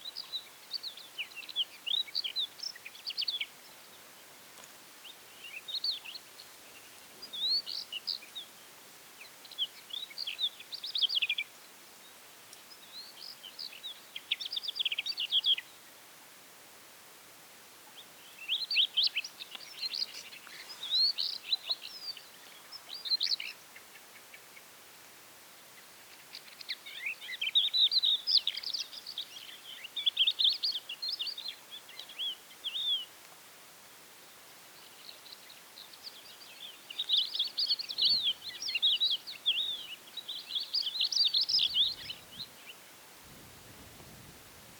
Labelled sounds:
Thekla's Lark (Galerida theklae)